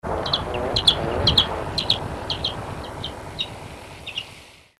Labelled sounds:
Austral Rail (Rallus antarcticus)
- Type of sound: call
- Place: Peninsula Valdes, Chubut, Argentina